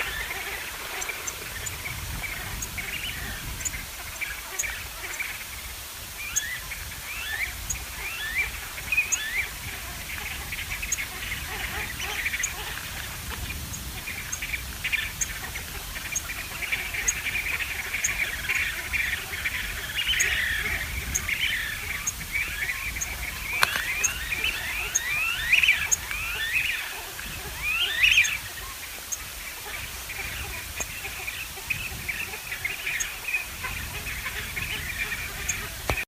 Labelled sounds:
Chiloe Wigeon (Mareca sibilatrix)
- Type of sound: call